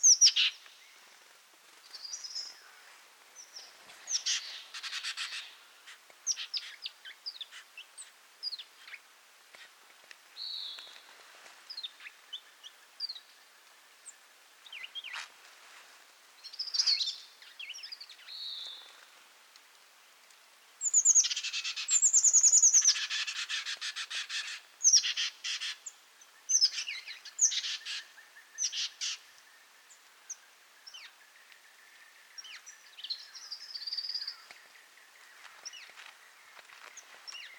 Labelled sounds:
Oak Titmouse (Baeolophus inornatus)
- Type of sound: call